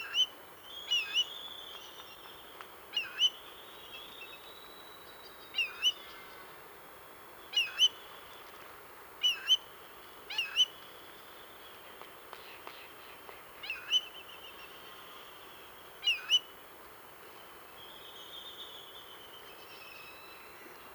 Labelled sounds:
Bristle-thighed Curlew (Numenius tahitiensis)
- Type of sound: call